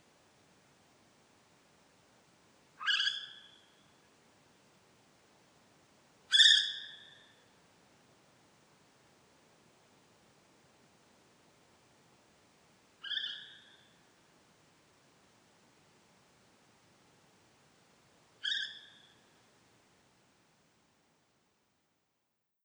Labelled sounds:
Northern Hawk-Owl (Surnia ulula)
- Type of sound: alarm call